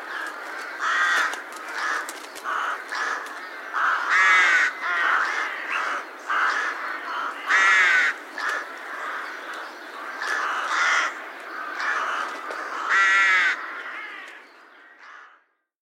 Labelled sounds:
Rook (Corvus frugilegus)
- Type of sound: call